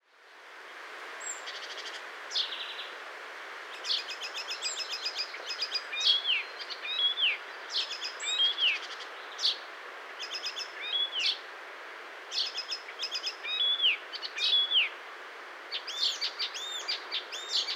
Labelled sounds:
Icterine Warbler (Hippolais icterina)
- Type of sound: imitation, song
- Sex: male
- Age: adult
- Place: Landsort, Nynäshamn Municipality, Stockholms län, Sweden
- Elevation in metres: 10
- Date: 2022-06-06 11:30
- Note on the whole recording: On breeding territory on Baltic Sea coastline